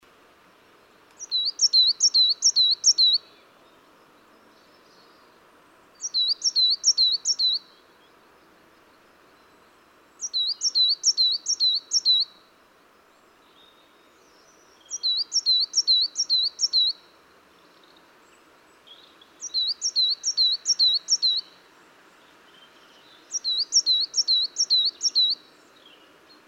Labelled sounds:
Coal Tit (Periparus ater)
- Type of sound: song
- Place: El Bruc, Anoia, Catalunya, Spain
- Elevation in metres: 600
- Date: 2019-04-03 08:30